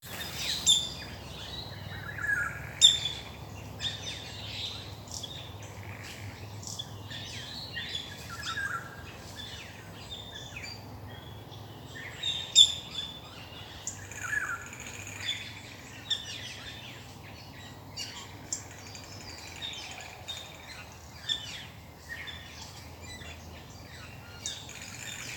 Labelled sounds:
Australasian Figbird (Sphecotheres vieilloti)
- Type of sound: call, song
- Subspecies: vieilloti
- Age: adult
- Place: Aspley, Brisbane City, Queensland, Australia
- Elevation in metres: 30
- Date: 2020-07-29 12:49
- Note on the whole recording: vocalisations from different birds in tree tops; includes cranking-type call